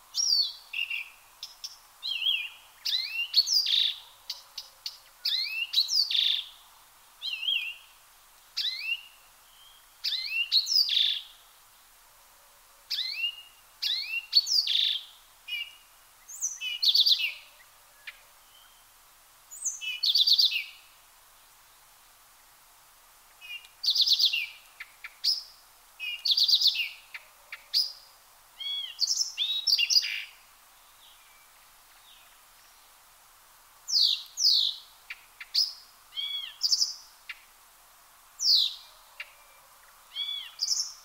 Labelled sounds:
Blyth's Reed Warbler (Acrocephalus dumetorum)